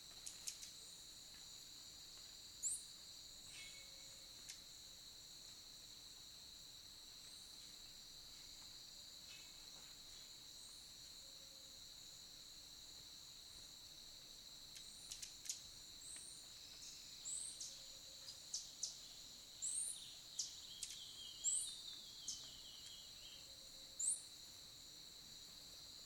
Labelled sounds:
Paradise Tanager (Tangara chilensis)